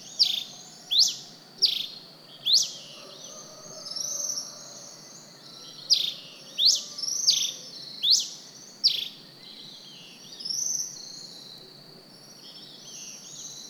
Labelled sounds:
Grey Pileated Finch (Coryphospingus pileatus)
- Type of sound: song